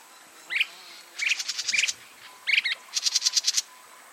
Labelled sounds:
Nutting's Flycatcher (Myiarchus nuttingi)
- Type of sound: call
- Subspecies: inquietus
- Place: Arroyo Mentidero y Rio Cuchujaqui, Sonora, Mexico
- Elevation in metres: 240
- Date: 2013-12-13 09:00
- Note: Brief clip of bird responding to pishing/Ferruginous Pygmy-Owl calls